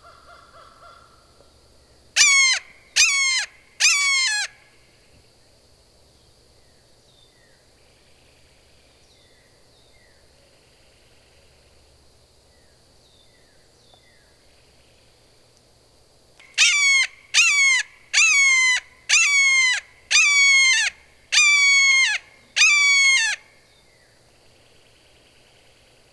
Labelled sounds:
Red-shouldered Hawk (Buteo lineatus)
- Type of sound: call